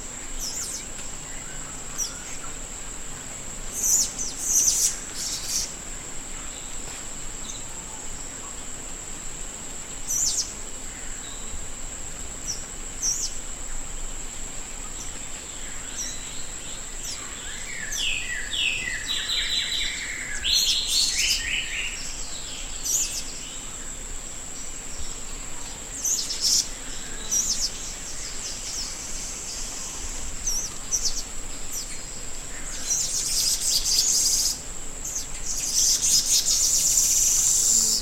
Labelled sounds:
Principe Weaver (Ploceus princeps)
- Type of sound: call